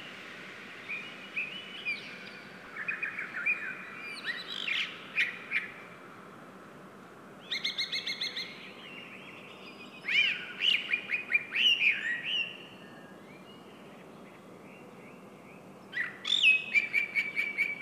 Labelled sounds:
Chinese Blackbird (Turdus mandarinus)